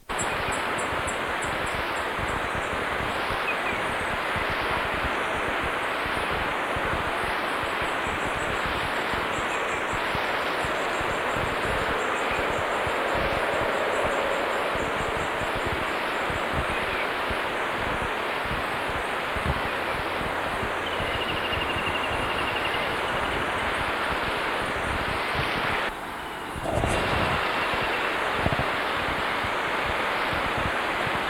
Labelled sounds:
Bolivian Antpitta (Grallaria cochabambae)
- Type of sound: song
- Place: Coroico road, La Paz 1500 -, Bolivia
- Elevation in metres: 4500
- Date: 1994-12-28 10:00